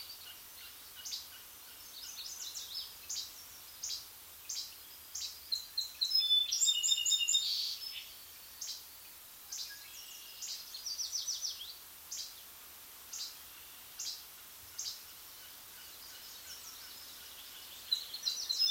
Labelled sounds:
Song Sparrow (Melospiza melodia)
- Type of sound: song